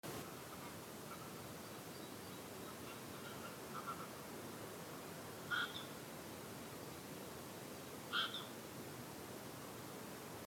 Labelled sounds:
Greylag Goose (Anser anser)
- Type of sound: flight call
- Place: Siebentischwald, Augsburg, Bavarian Swabia, Bavaria -rewe.tassi 1, Germany
- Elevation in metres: 500
- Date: 2017-03-10 10:30